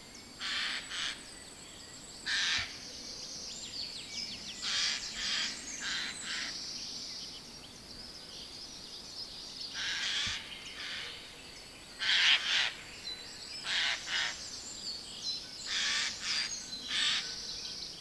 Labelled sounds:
Eurasian Jay (Garrulus glandarius)
- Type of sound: call